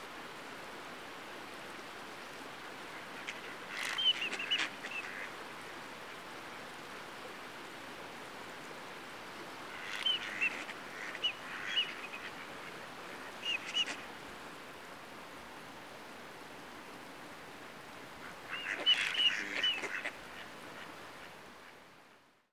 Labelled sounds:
Mallard (Anas platyrhynchos)
- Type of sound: call